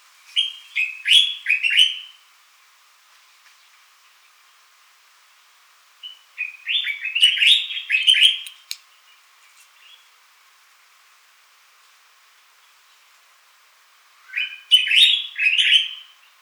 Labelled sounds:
Common Bulbul (Pycnonotus barbatus)
- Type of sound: song